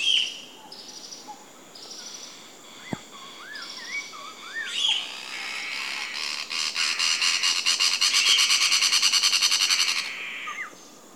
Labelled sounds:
Fire-tufted Barbet (Psilopogon pyrolophus)
- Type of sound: song